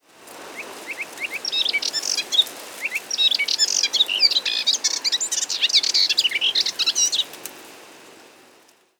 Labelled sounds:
Melodious Warbler (Hippolais polyglotta)
- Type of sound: song
- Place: Estézargues, Gard, Occitanie, France
- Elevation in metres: 130
- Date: 2017-06-04 11:10
- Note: Same bird as XC396885. High-pass filtered (1250Hz, 6dB)